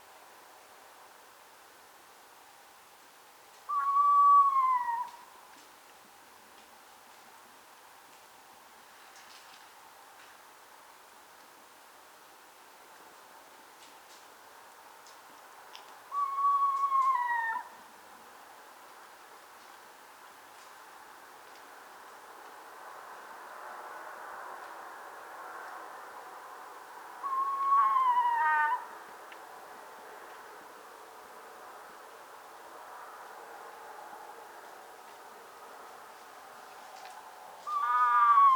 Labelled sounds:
Eastern Screech Owl (Megascops asio)
- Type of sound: call